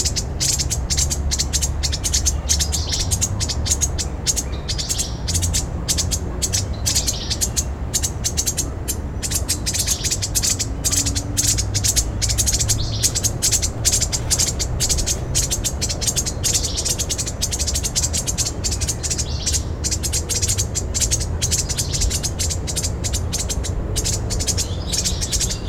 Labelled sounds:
Cabanis's Wren (Cantorchilus modestus)
- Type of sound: call